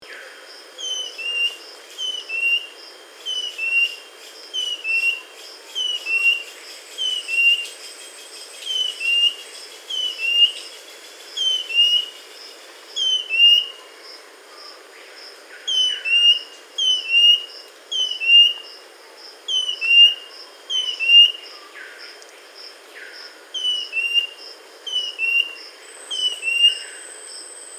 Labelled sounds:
Cinereous Mourner (Laniocera hypopyrra)
- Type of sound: song
- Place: Cristalino Jungle Lodge, MT, Brazil
- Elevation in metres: 250
- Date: 2009-09-17 11:10